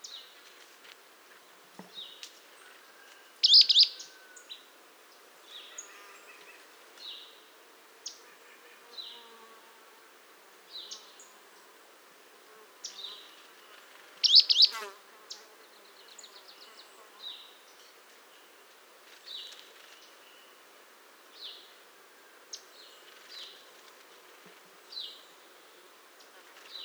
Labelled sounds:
Northern Tufted Flycatcher (Mitrephanes phaeocercus)
- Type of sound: call